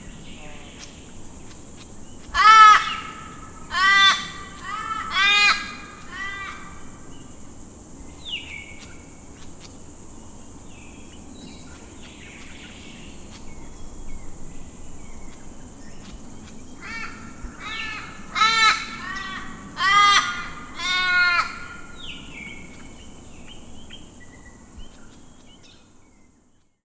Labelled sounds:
Australian Raven (Corvus coronoides)
- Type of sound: song